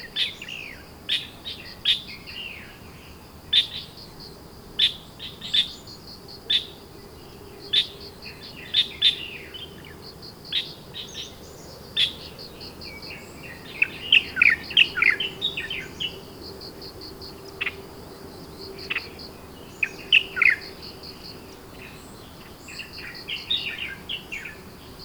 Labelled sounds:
Light-vented Bulbul (Pycnonotus sinensis)
- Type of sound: call